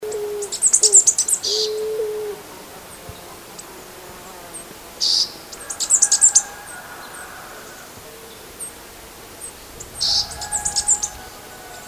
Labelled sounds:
Tamarugo Conebill (Conirostrum tamarugense)
- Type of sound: song
- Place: Chaca Valley, Arica and Parinacota Region XV, Chile
- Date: 2008-11-13